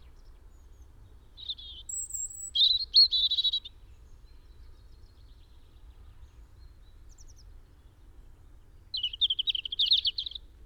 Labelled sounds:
European Robin (Erithacus rubecula)
- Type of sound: song